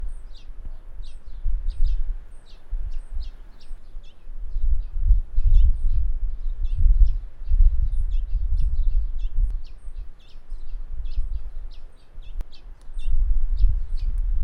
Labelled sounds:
Common Linnet (Linaria cannabina)
- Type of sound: begging call
- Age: juvenile
- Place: Îles Chausey, Granville, Manche, Normandie, France
- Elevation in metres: 10
- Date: 2023-06-30 16:00